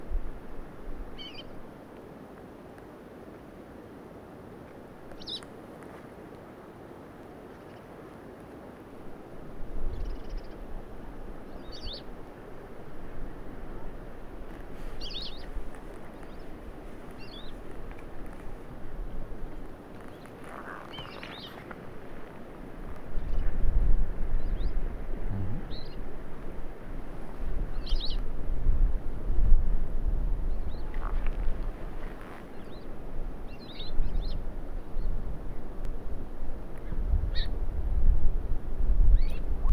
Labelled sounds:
Rock Sparrow (Petronia petronia)
- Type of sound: call
- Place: Al Haouz, Marrakech-Safi, Morocco
- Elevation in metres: 2600
- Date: 2019-03-28 14:00